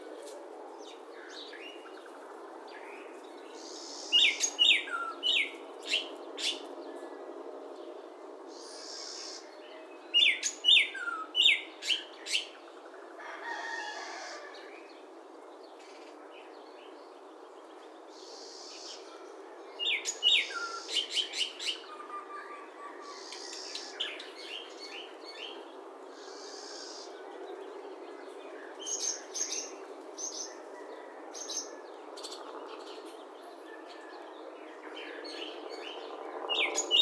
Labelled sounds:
Blue Mockingbird (Melanotis caerulescens)
- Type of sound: song